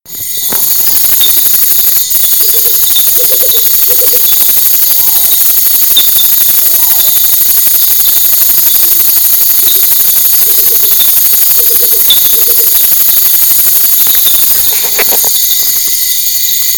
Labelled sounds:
Mottled Owl (Strix virgata)
- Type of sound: call, lek
- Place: Near Lake Arenal, Alajuela, Costa Rica
- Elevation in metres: 600
- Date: 2017-09-15 18:30